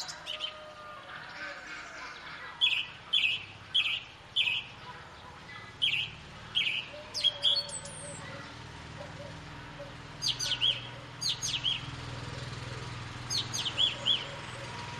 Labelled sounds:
Song Thrush (Turdus philomelos)
- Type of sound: song